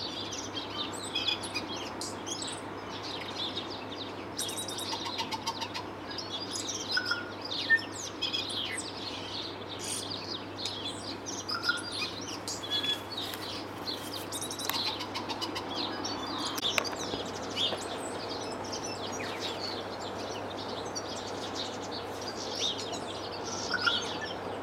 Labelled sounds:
Tui (Prosthemadera novaeseelandiae)
- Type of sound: song